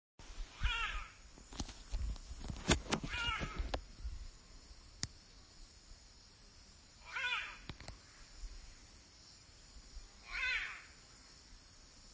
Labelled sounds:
Flores Crow (Corvus florensis)
- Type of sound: call
- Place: Kota Komba, Kabupaten Manggarai Timur, Nusa Tenggara Timur, Indonesia
- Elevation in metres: 260
- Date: 2018-10-01 17:00